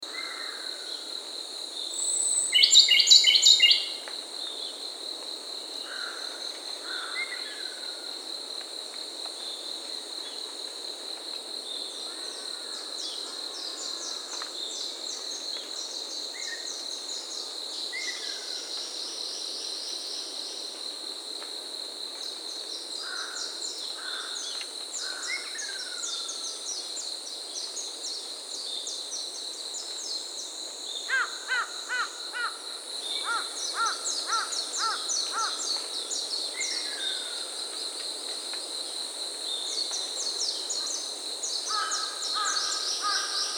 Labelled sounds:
Okinawa Robin (Larvivora namiyei)
- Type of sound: song
- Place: Kunigami, Okinawa Prefecture, Japan
- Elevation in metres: 50
- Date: 2013-06-14 07:49